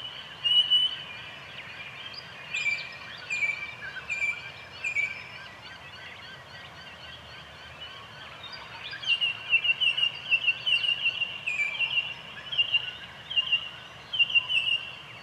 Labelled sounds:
Noisy Miner (Manorina melanocephala)
- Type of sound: dawn song